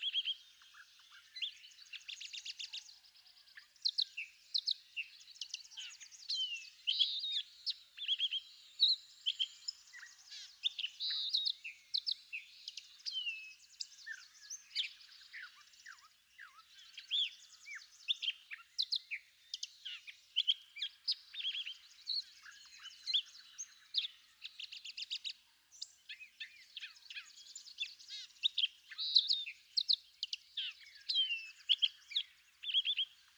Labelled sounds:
Ocellated Thrasher (Toxostoma ocellatum)